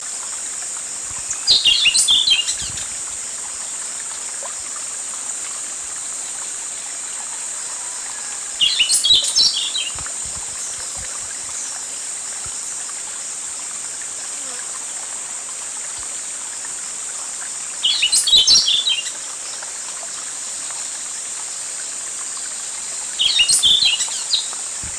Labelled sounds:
Orange-billed Nightingale-Thrush (Catharus aurantiirostris)
- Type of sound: song
- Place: Yacambu NP, Lara, Venezuela
- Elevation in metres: 1300
- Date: 1993-05-15
- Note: ID certainty 100%. (Archiv. tape 4 side A track 19 seq. B)